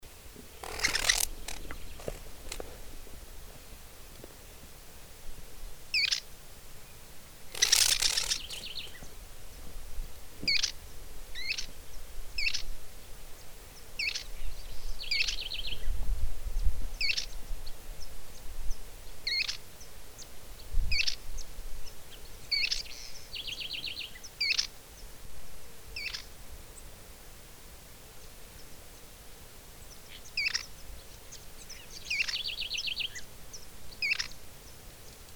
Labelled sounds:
Grey-backed Tachuri (Polystictus superciliaris)
- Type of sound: call, flight call
- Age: adult
- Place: Bistrô da Onça - Mata Ciliar, Brazil
- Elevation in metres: 1000
- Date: 2020-08-21 08:00